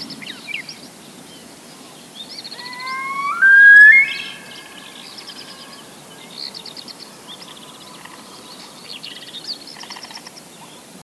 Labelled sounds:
Caspian Snowcock (Tetraogallus caspius)
- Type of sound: song